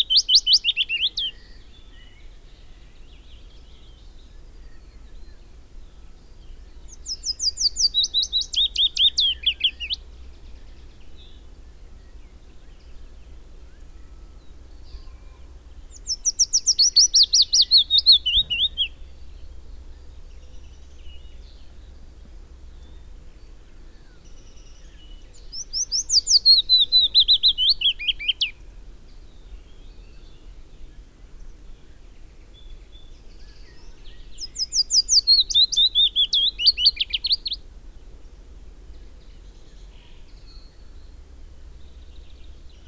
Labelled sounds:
Willow Warbler (Phylloscopus trochilus)
- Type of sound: song